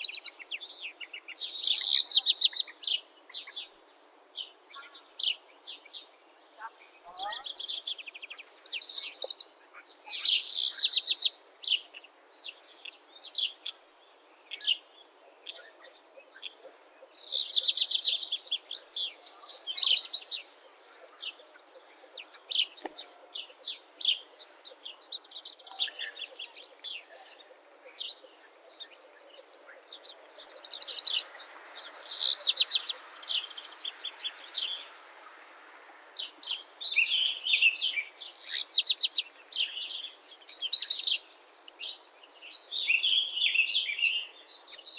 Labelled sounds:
Black Redstart (Phoenicurus ochruros)
- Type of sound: song